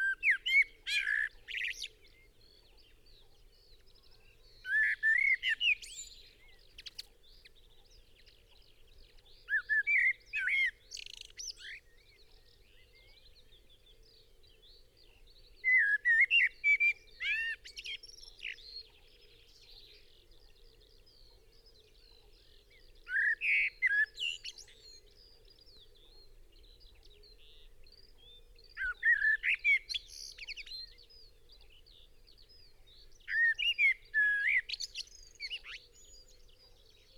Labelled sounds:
Common Blackbird (Turdus merula)
- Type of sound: song